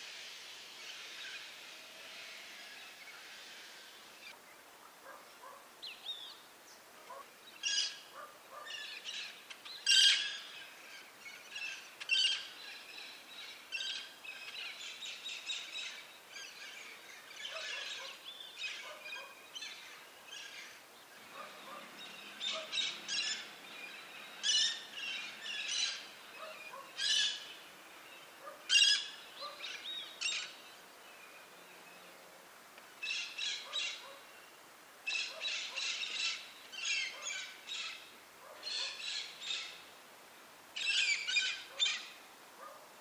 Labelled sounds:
Tucuman Amazon (Amazona tucumana)